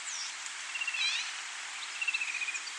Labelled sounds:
Fan-tailed Cuckoo (Cacomantis flabelliformis)
- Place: Port Melbourne, Melbourne City, Victoria, Australia
- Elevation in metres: 0
- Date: 2020-09-18 13:30
- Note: Unseen bird - the whittling sound that happens twice is the mystery call ! Ignore the ducks etc The sound seemed to come from undergrowth/bushes and was heard at 2 different locations around a freshwater lake. The call would repeat 2-5 times per "set", pause a minute or 2 then repeat. There was a Superb Fairywren and Dusky Moorhen nearby, also heard in the recording. No playback was used and I did not attempt to flush or pish the bird